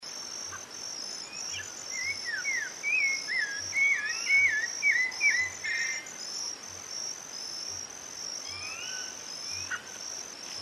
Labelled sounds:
Ecuadorian Thrush (Turdus maculirostris)
- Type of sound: song
- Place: Carretera Limón - La Victoria, Macará, Loja, Ecuador
- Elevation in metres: 950
- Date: 2011-11-18 17:30